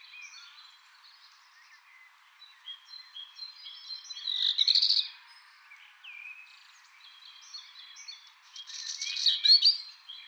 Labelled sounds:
Black Redstart (Phoenicurus ochruros)
- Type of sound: song